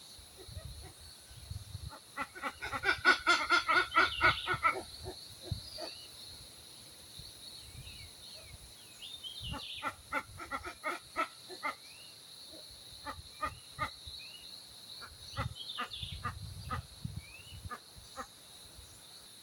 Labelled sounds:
Boat-billed Heron (Cochlearius cochlearius)
- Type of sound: song